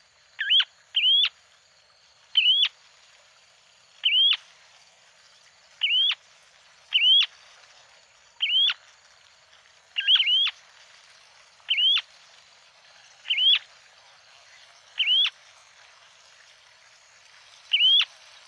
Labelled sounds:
Semipalmated Plover (Charadrius semipalmatus)
- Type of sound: call